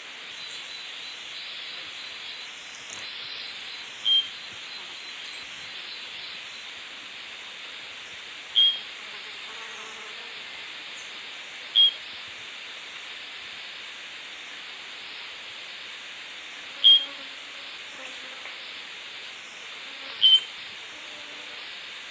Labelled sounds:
Fiery-capped Manakin (Machaeropterus pyrocephalus)
- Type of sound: song